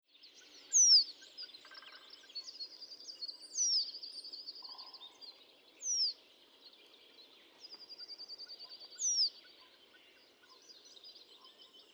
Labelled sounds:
Common Reed Bunting (Emberiza schoeniclus)
- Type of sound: call
- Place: Amperna, Brevik, Västergötland, Sweden
- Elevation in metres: 90
- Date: 2018-04-22 07:07